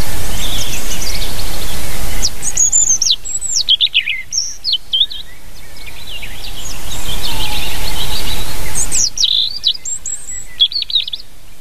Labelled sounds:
European Robin (Erithacus rubecula)
- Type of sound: song